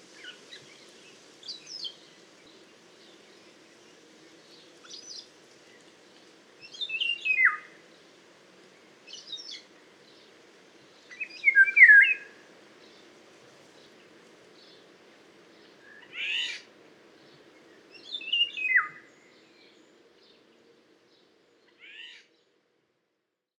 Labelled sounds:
Eurasian Golden Oriole (Oriolus oriolus)